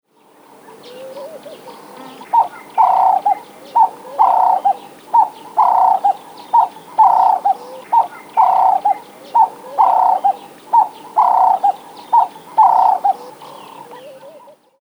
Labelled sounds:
Ring-necked Dove (Streptopelia capicola)
- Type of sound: song
- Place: Bushwillow Estate, Vaalkop Dam Nature Reserve, near Beestekraal, North West, South Africa
- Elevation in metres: 1000
- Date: 2016-12-24 09:30
- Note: The typical "Cape Turrrtle" or "Where's Father" song of this species - an inescapable sound all across the African bush